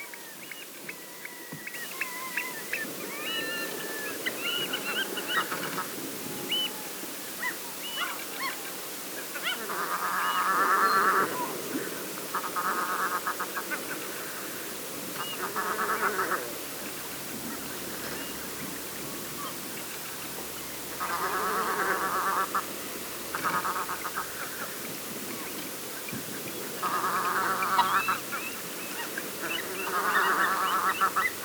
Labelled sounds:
Pink-footed Goose (Anser brachyrhynchus)
- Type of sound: call, flight call
- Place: Brensholmen, Tromsø, Norway
- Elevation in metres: 10
- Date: 2019-05-06 09:00